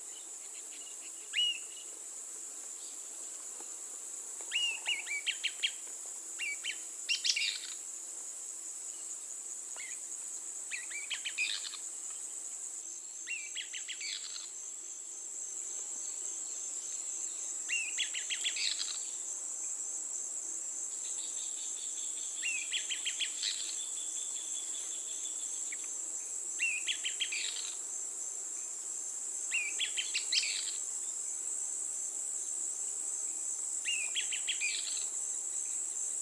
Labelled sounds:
Lesser Wagtail-Tyrant (Stigmatura napensis)
- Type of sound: call, song?
- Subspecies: napensis
- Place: River island above Sacha Lodge, Rio Napo, Orellana, Ecuador
- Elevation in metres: 250
- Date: 2006-08-08 10:50